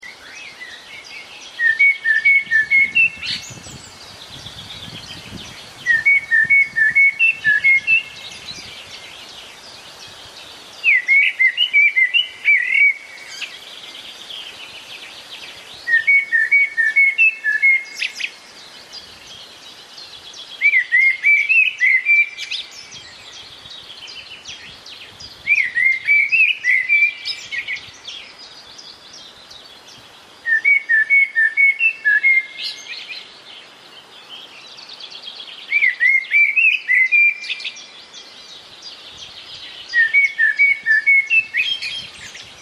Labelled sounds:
Common Blackbird (Turdus merula)
- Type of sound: song
- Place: Vestretjoerna, Austrheim, Hordaland, Norway
- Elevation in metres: 15
- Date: 2011-05-20 04:30
- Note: Unusual song (acc. to my experience)